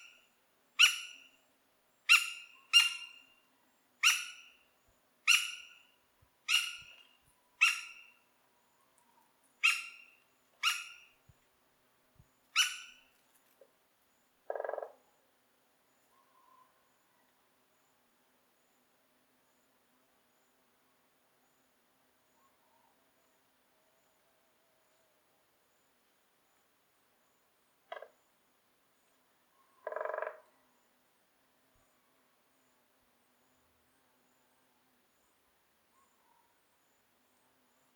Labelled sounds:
Greater Yellownape (Chrysophlegma flavinucha)